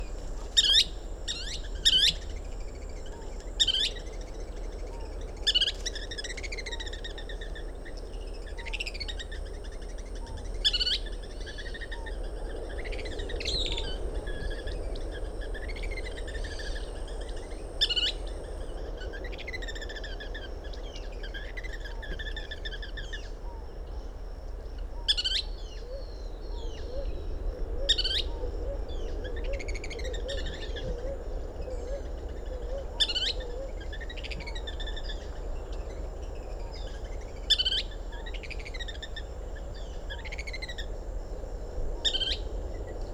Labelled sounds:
Thick-billed Kingbird (Tyrannus crassirostris)
- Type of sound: call
- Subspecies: pompalis
- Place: Isla del Rey, Nayarit, San Blas, Nayarit, Mexico
- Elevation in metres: 10
- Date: 2019-02-01 10:00
- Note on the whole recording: wildtronics mono amplified tascam Dr05 exitement calls